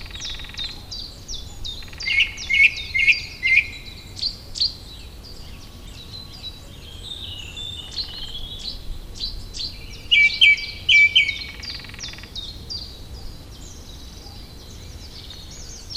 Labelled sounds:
Song Thrush (Turdus philomelos)
- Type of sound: song